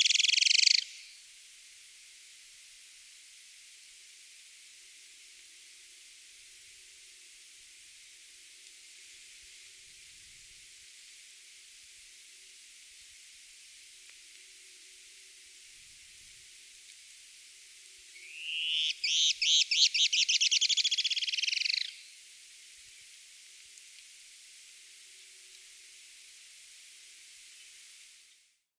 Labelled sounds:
Junin Canastero (Asthenes virgata)
- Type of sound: song